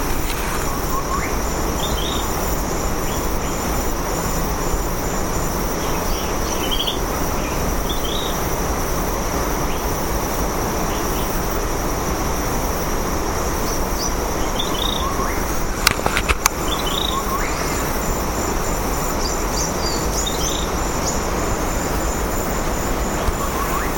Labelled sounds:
Scaly-breasted Bulbul (Ixodia squamata)
- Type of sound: song
- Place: Poring Hot Springs, Sabah, Borneo, Malaysia
- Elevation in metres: 460
- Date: 2012-11-29 15:58
- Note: Bulbul´s song is the raspy notes at 3-4 kHz. At a fruiting fig